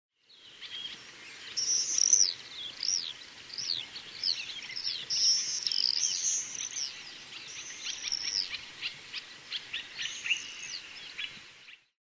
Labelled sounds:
African Black Swift (Apus barbatus)
- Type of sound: call
- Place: Memel area, Free State, South Africa
- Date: 2014-10-25 15:00